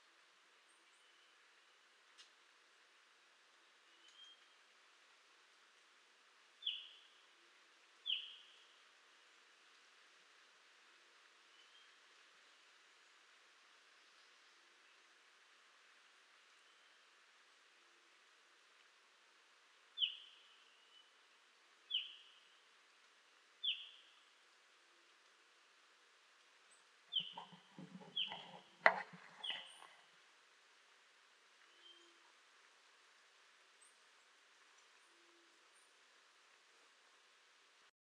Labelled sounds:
Guatemalan Tyrannulet (Zimmerius vilissimus)
- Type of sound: call